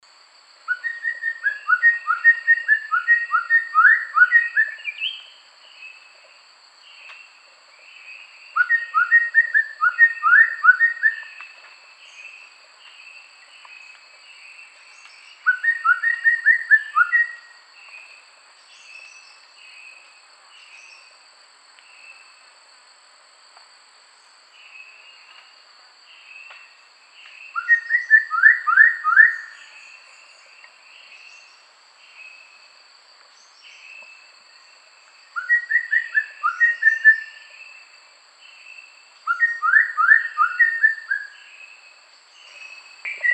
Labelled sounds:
Greater Racket-tailed Drongo (Dicrurus paradiseus)
- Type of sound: song
- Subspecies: platurus
- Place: Teupah Selatan, Kabupaten Simeulue, Aceh, Indonesia
- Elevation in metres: 60
- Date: 2019-08-31 10:02